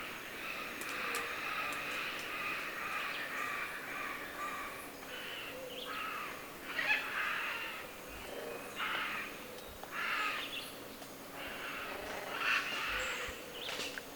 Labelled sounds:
Chestnut-fronted Macaw (Ara severus)
- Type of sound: flight call
- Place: Bosque de Don Gregorio, Vereda Caribabare, Tame, Arauca, Colombia
- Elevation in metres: 280
- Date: 2015-03-28 06:55
- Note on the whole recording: A flock of 12 birds in flight. ID accurancy: 100%. Habitat: Second growth forest and Morichal. Distance to mic: 50 m. Tascam DR-100MKII, Sennheiser ME66. Reference: 150328_2195